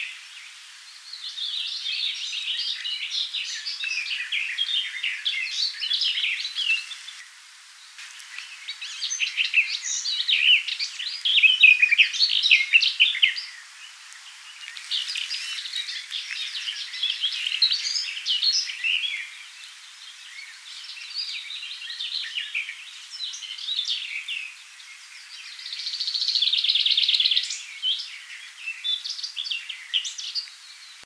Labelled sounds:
Garden Warbler (Sylvia borin)